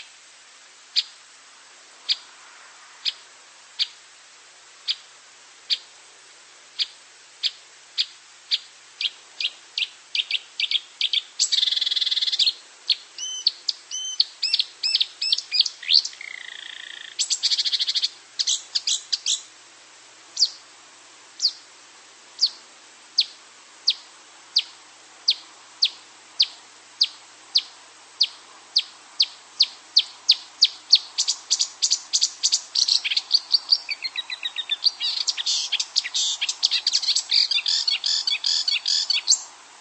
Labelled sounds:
Marsh Warbler (Acrocephalus palustris)
- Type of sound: song